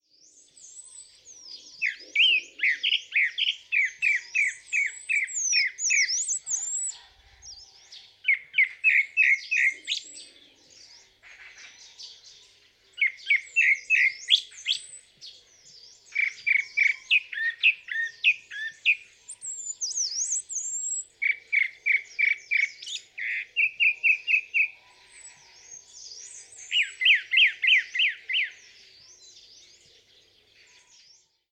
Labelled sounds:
Grey-backed Thrush (Turdus hortulorum)
- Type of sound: song
- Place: Muraviovka Park, Russian Federation
- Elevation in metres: 120
- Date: 2016-05-10 05:00